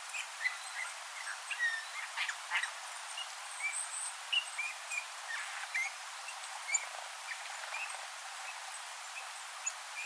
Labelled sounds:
Eurasian Bullfinch (Pyrrhula pyrrhula)
- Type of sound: song